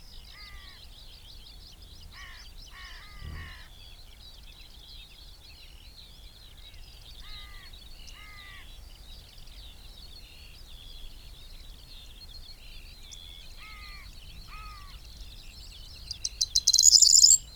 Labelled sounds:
Corn Bunting (Emberiza calandra)